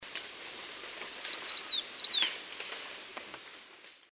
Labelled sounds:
Grey Elaenia (Myiopagis caniceps)
- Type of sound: Song
- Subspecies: cinereus
- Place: Humaitá, AM. Sítio Boa Fé, Brazil
- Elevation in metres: 80
- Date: 2003-03-31 08:57